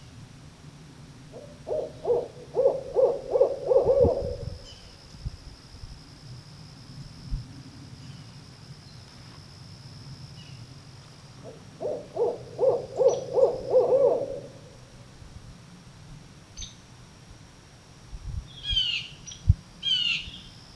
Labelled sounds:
Barred Owl (Strix varia)
- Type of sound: song
- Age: juvenile
- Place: Lac-Montjoie, Saint-Denis-de-Brompton, Le Val-Saint-François County, Québec, Canada
- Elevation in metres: 280
- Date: 2016-08-17 14:00
- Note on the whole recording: Natural vocalizations of a juvenile Barred Owl, same as in XC331480 Recorded using Nokia Lumia 635 with Audio Recorder HiFi app; edited with Audacity: noise reduction and volume amplification